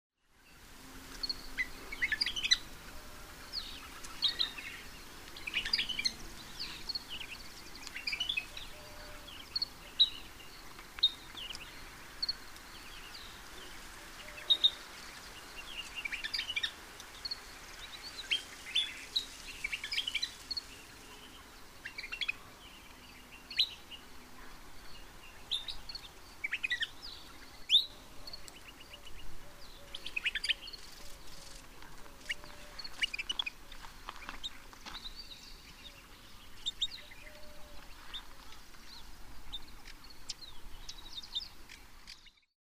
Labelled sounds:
Arabian Golden-winged Grosbeak (Rhynchostruthus percivali)
- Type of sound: call, song
- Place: Ayn Hamran, Dhofar Governorate, Oman
- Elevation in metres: 110
- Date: 2023-01-25 7:00